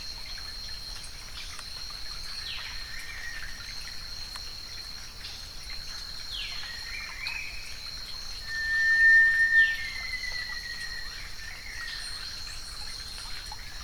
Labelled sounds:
Cinereous Tinamou (Crypturellus cinereus)
- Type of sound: song